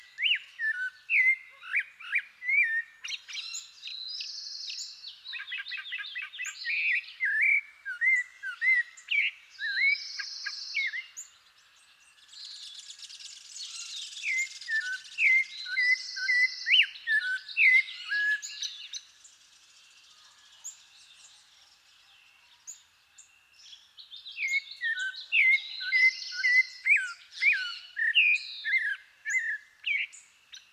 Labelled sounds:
Clay-colored Thrush (Turdus grayi)
- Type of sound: song
- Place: San Agustín Etla, San Agustín Etla, Oaxaca, Mexico
- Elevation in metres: 1700
- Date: 2021-04-22 07:30